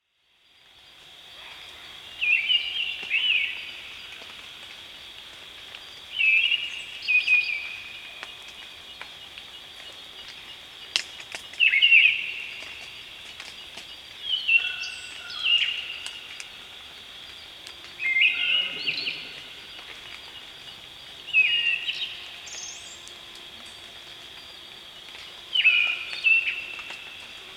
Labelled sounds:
Bassian Thrush (Zoothera lunulata)
- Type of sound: song
- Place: Dharug National Park (near Gunderman), New South Wales, Australia
- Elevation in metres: 220
- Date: 2015-04-01 06:30